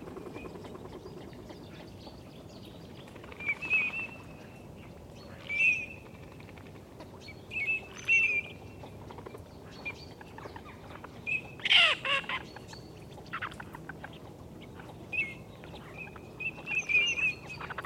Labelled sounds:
Eurasian Teal (Anas crecca)
- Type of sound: call